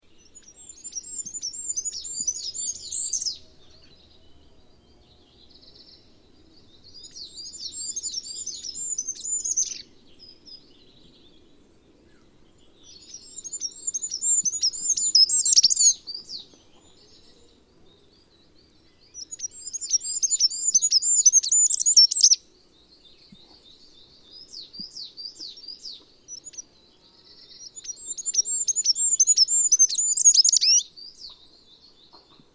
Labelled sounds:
Goldcrest (Regulus regulus)
- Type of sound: song
- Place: Rasos de Peguera, Bergueda, Catalunya, Spain
- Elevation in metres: 1900
- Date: 2015-05-25 12:22